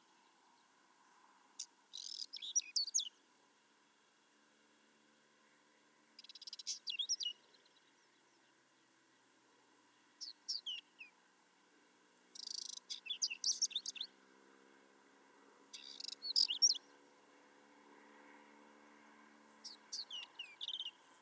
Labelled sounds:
Whinchat (Saxicola rubetra)
- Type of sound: song